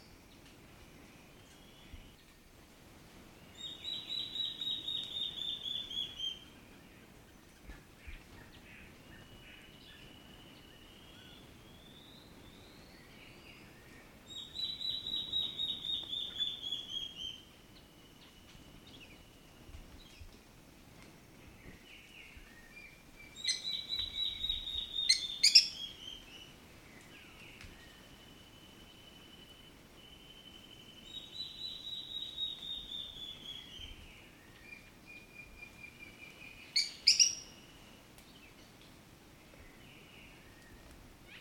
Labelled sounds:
White-bellied Tody-Tyrant (Hemitriccus griseipectus)
- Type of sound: song